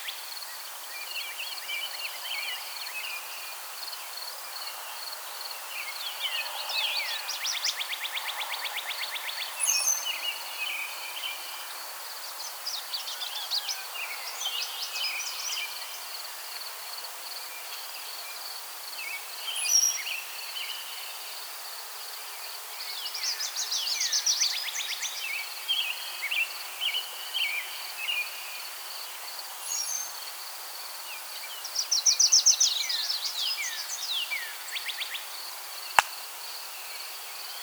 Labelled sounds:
Wilson's Warbler (Cardellina pusilla)